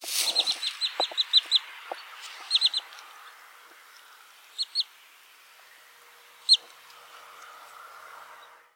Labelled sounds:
Wood Sandpiper (Tringa glareola)
- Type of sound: flight call
- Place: St. Paul Island, Alaska, United States
- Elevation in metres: 4
- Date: 2012-08-27 11:52
- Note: Juvenile. Possibly the same individual in XC107604